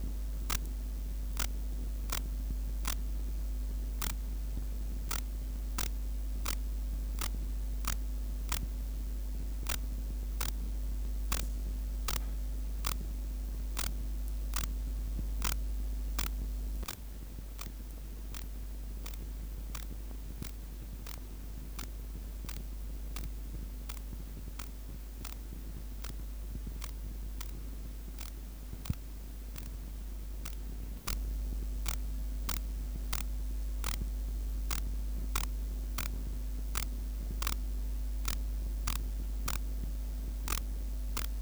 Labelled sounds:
Werner's Bush-cricket (Rhacocleis werneri)
- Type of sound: calling song
- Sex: male
- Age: adult
- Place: Evia, environs of Katheni NE Halkida, Greece
- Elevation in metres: 300
- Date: 1986-08-12
- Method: studio recording
- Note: Filename: ptwe8601_125.wav; light: position-detection lamp?; tape no.: R86-6; oder CH0065